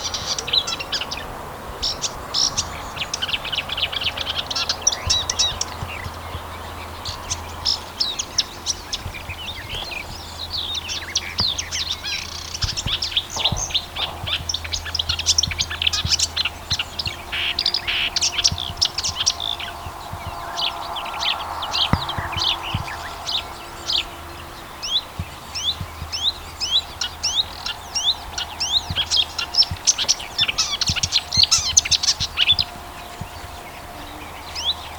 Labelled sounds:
Marsh Warbler (Acrocephalus palustris)
- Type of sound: song